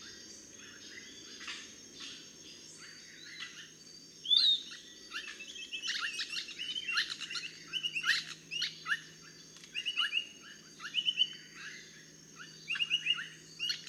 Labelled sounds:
Piratic Flycatcher (Legatus leucophaius)